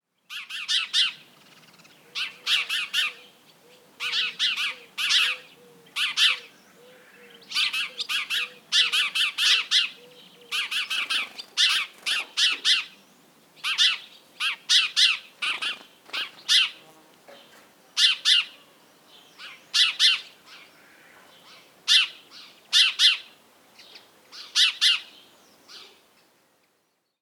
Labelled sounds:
House Sparrow (Passer domesticus)
- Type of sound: alarm call, call
- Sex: female, male
- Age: adult
- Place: Gmina Goniądz (near Wroceń), Powiat moniecki, Podlaskie, Poland
- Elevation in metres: 120
- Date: 2021-07-15 05:42
- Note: The same birds as XC663187 Biebrza river valley, small village, ME 66, Tascam DR-100 MK III